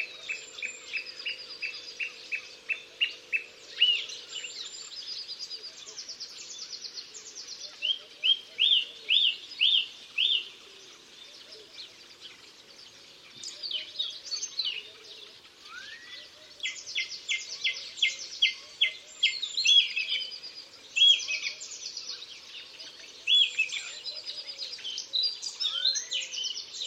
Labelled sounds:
Song Thrush (Turdus philomelos)
- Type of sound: song